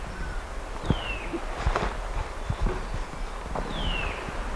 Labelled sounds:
Ocellated Tapaculo (Acropternis orthonyx)
- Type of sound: song
- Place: Bellavista, Tandayapa, Ecuador
- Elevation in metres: 2200
- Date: 1998-03-01